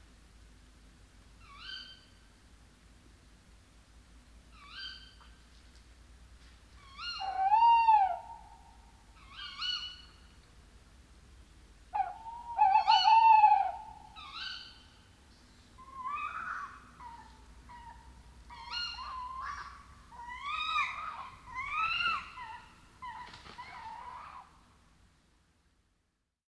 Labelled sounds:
Tawny Owl (Strix aluco)